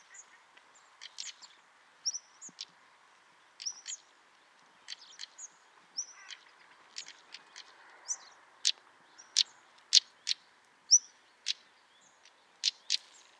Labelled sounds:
European Stonechat (Saxicola rubicola)
- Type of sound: alarm call, call
- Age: juvenile
- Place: Les Bréviaires, Yvelines, Île-de-France, France
- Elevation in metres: 170
- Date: 2019-08-03 06:30